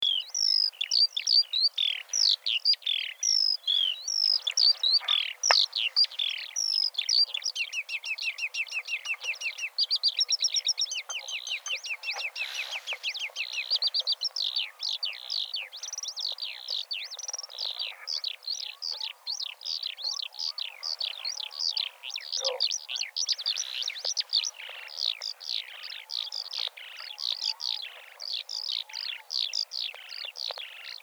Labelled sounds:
Oriental Skylark (Alauda gulgula)
- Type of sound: flight song
- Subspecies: inopinata
- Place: Sichuan; Flower Lake on the edge of the Tibetan Plateau, nr Ruo Er Gai, China
- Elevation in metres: 3400
- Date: 2012-05-29 10:30